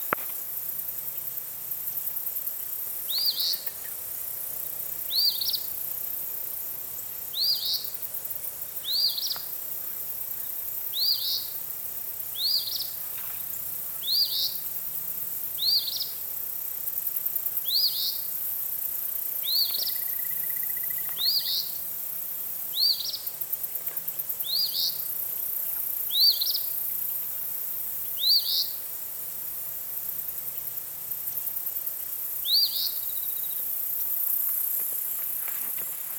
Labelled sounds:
Eastern Phoebe (Sayornis phoebe)
- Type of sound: song
- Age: adult
- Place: Adams Landing, Clarendon County, South Carolina, United States
- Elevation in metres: 20
- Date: 2021-10-12 9:30
- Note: Calls from single individual at Bluff Unit of Santee NWR